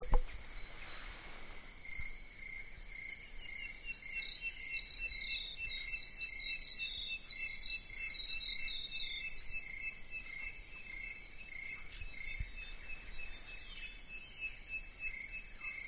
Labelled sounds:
White-bellied Robin-Chat (Cossyphicula roberti)
- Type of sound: song
- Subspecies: roberti
- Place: Gran Caldera de Luba (Acampamento Norte y Senderos), Equatorial Guinea
- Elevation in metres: 1100
- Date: 2016-01-27 08:30
- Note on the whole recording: Bird singing from the subcanopy of a large tree in a clearing. Repeated whistles in the background throughout recording are Camaroptera chloronota. Bird was seen well, and accompanied by an apparent juvenile. eBird checklist